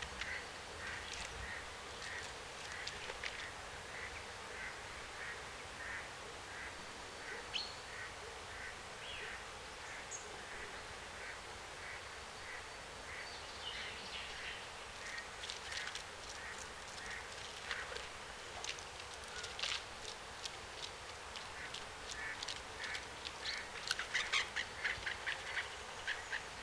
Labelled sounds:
Great Spotted Woodpecker (Dendrocopos major)
- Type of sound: alarm call